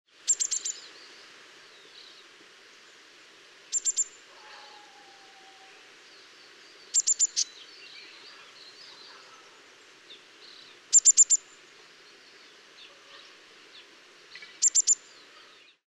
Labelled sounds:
Green-backed Tit (Parus monticolus)